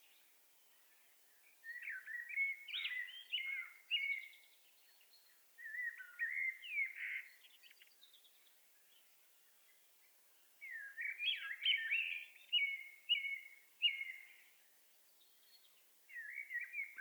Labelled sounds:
Common Blackbird (Turdus merula)
- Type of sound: song